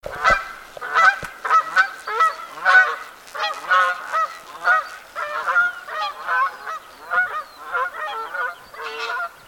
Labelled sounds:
Canada Goose (Branta canadensis)
- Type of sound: flight call
- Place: Sågdammen, Skultuna, Västmanlands län, Sweden
- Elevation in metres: 40
- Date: 2019-04-30 06:30
- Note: Recorded with my ZOOM H5 Handy recorder. High pass filter applied with Audacity Recording two Whooper Swans and these pair of Canada Geese flies over me